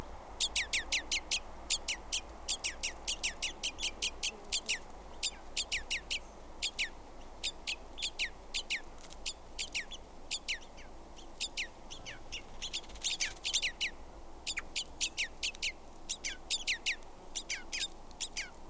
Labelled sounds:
Parrot Crossbill (Loxia pytyopsittacus)
- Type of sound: begging call, call
- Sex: female, male
- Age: juvenile
- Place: Kåddis, Umeå, Västerbottens län, Sweden
- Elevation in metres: 60
- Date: 2018-07-17 09:00